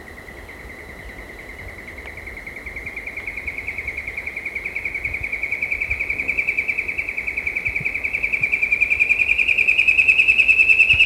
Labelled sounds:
Tyrannine Woodcreeper (Dendrocincla tyrannina)
- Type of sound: song